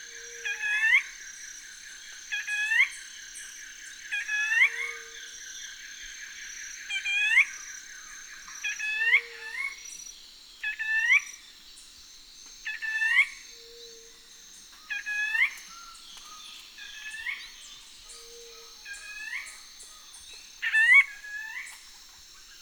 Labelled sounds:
Ruddy Foliage-gleaner (Clibanornis rubiginosus)
- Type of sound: song